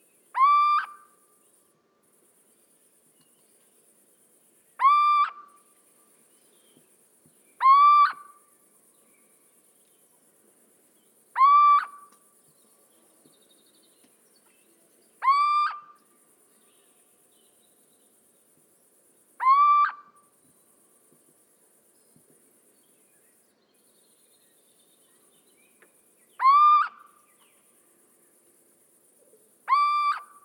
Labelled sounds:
Little Owl (Athene noctua)
- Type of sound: song